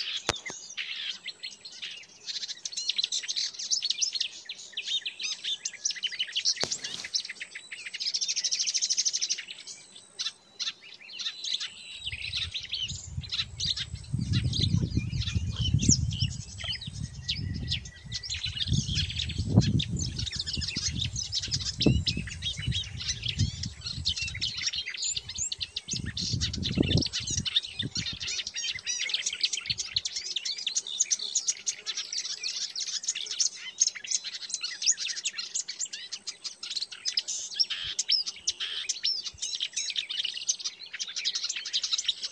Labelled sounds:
Marsh Warbler (Acrocephalus palustris)